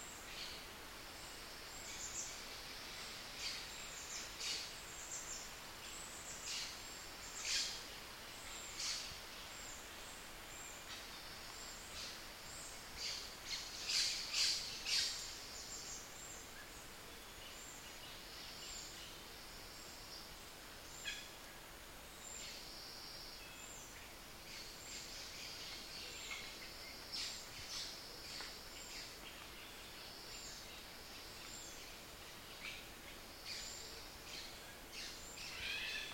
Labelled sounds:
Streak-breasted Bulbul (Hypsipetes siquijorensis)
- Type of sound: call